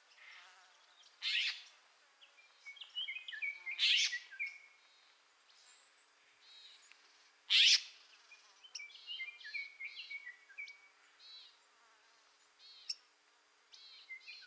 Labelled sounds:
Scott's Oriole (Icterus parisorum)
- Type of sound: song